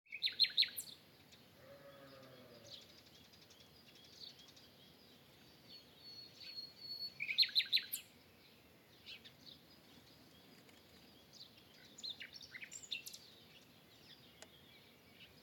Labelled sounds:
Common Nightingale (Luscinia megarhynchos)
- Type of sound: song
- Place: San Giovanni in Fiore, Province of Cosenza, Calabria, Italy
- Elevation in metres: 1000
- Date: 2024-04-11 12:27